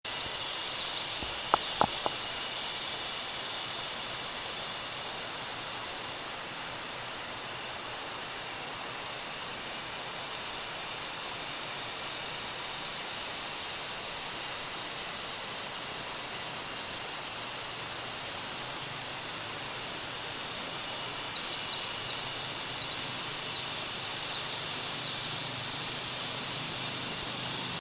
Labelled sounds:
Violet Cuckoo (Chrysococcyx xanthorhynchus)
- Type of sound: call
- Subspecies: amethystinus
- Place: Mindanao: Bislig; PICOP, Philippines
- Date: 2010-04-18
- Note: Previously published on AVoCet as AV10564. Certainty: 100%. ID determined by: not specifically indicated; recordist normally sees birds recorded and indicates if any question; matches XC cuts. GPS: estimate from GPS. could include song